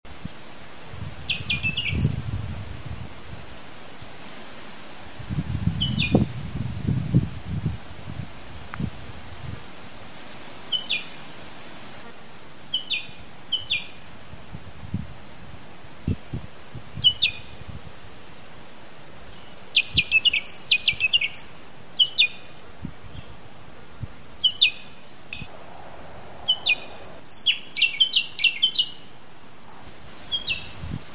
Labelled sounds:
Crescent Honeyeater (Phylidonyris pyrrhopterus)
- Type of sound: song
- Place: Lake St Clair, Tasmania, Australia
- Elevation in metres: 750
- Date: 2013-01-13 13:00
- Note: Very near Visitors Centre